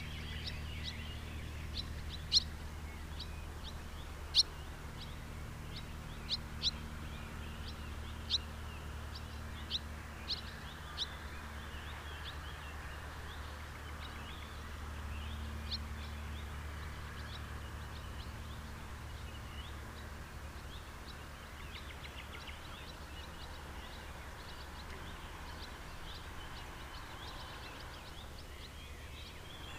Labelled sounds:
Barn Swallow (Hirundo rustica)
- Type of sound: call